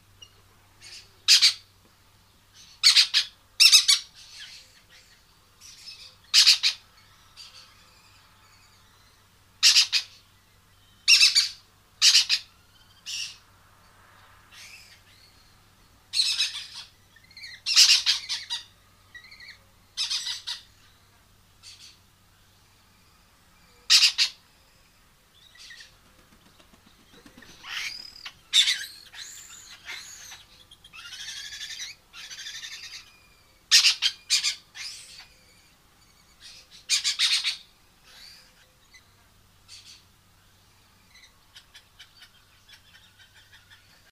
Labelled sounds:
Lesser Kestrel (Falco naumanni)